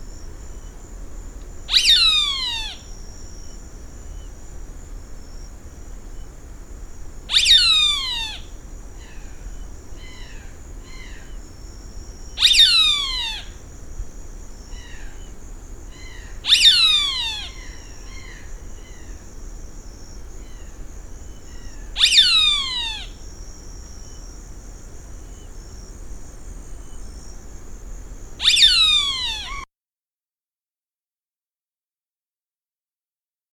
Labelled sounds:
Roadside Hawk (Rupornis magnirostris)
- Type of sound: song